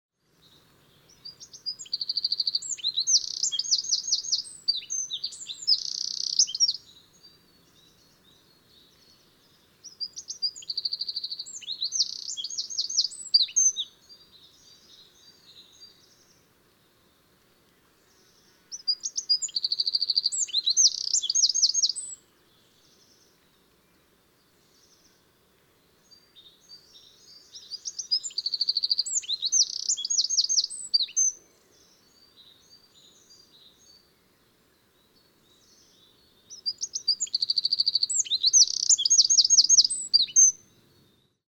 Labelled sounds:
Eurasian Wren (Troglodytes troglodytes)
- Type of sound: song
- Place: Zemst, Vlaams-Brabant, Vlaanderen, Belgium
- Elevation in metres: 10
- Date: 2019-03-22 12:45